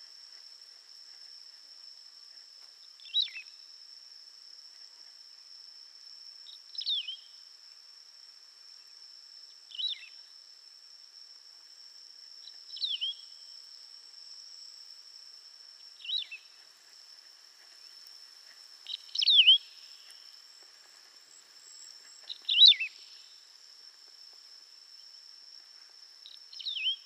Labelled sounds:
Wedge-tailed Grass Finch (Emberizoides herbicola)